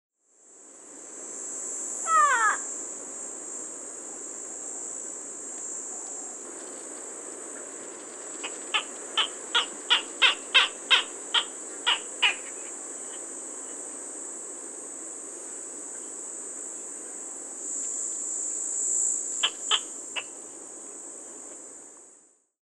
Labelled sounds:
Grey Go-away-bird (Crinifer concolor)
- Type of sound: call
- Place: Omaruru area west, Namibia
- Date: 2016-11-10 17:00